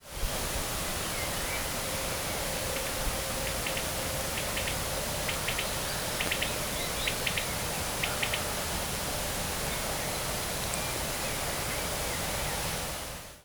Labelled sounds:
Common Quail (Coturnix coturnix)
- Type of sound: song
- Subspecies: coturnix
- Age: adult
- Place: Great Britain (near Bawsey), Norfolk, England, United Kingdom
- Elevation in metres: 10
- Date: 2020-05-09 04:00
- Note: Poor recording and the recorder glitched on one of the verses making the distances between the notes seem closer together